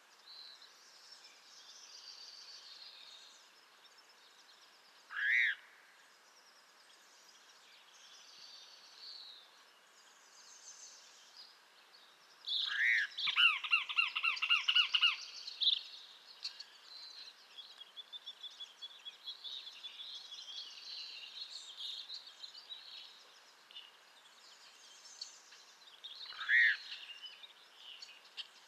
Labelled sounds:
Cassin's Kingbird (Tyrannus vociferans)
- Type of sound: call